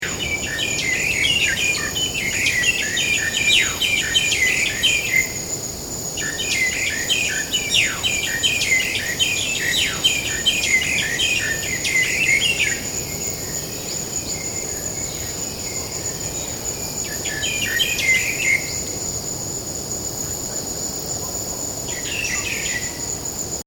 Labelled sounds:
Long-tailed Starling (Aplonis magna)
- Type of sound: song
- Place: Sansundi, Biak, Papua, Indonesia
- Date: 1997-01-14 16:40